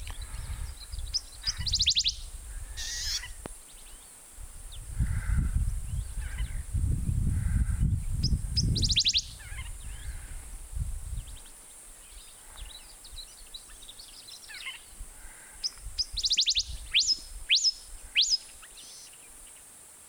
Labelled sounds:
Wailing Cisticola (Cisticola lais)
- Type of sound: call